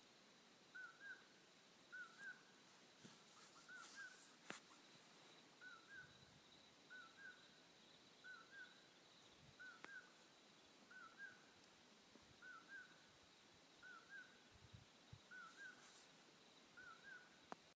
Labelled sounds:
Common Poorwill (Phalaenoptilus nuttallii)
- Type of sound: song